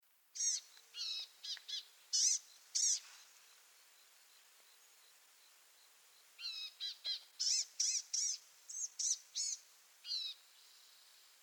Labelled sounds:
Blue-grey Gnatcatcher (Polioptila caerulea)
- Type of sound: call, song
- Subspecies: obscura
- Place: Arrastre Creek at 3N03, San Bernardino Mountains, San Bernardino, California, United States
- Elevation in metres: 1800
- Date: 2000-07-09 05:35
- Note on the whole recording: Cactus Flat; "song" at dawn